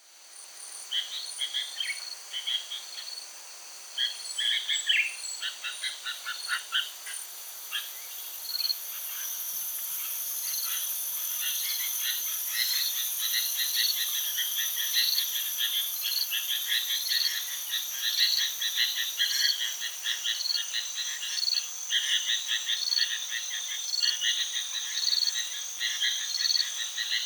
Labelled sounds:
Sooty-headed Bulbul (Pycnonotus aurigaster)
- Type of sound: call
- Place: Tad Kuangsi, Luang Prabang, Laos
- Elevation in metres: 550
- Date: 2023-09-14 16:45